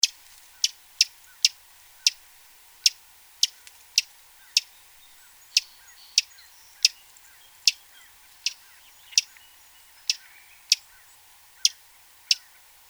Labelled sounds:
Red Fox Sparrow (Passerella iliaca)
- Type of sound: alarm call
- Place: Lower Moreland (near Huntingdon Valley), Montgomery, Pennsylvania, United States
- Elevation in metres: 40
- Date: 2013-11-20 06:48